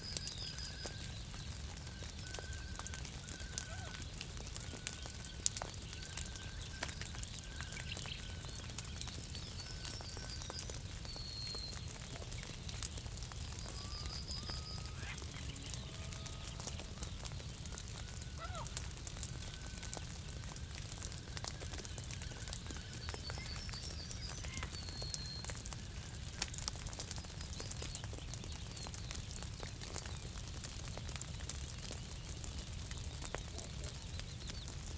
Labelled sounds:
Eurasian Curlew (Numenius arquata)